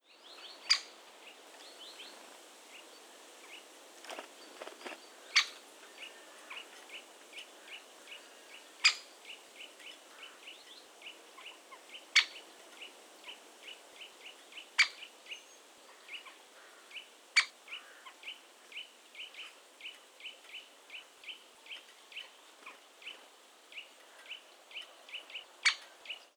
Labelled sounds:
Great Spotted Woodpecker (Dendrocopos major)
- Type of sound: alarm call, call
- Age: juvenile
- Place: Underhill Farm, Peak National Park, Staffordshire, England, United Kingdom
- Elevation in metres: 340
- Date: 2018-10-01 09:30